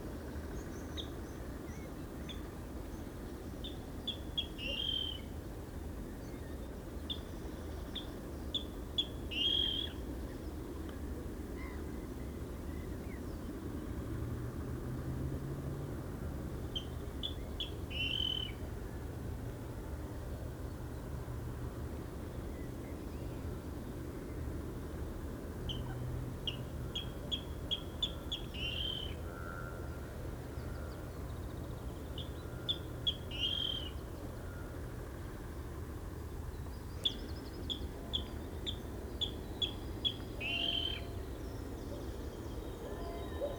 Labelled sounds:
Water Rail (Rallus aquaticus)